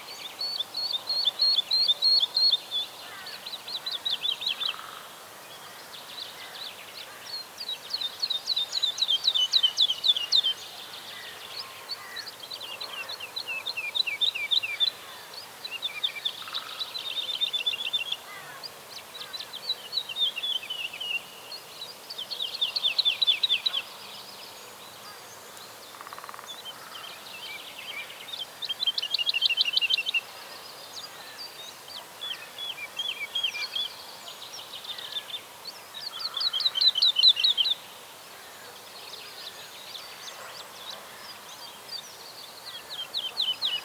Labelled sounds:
Woodlark (Lullula arborea)
- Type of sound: song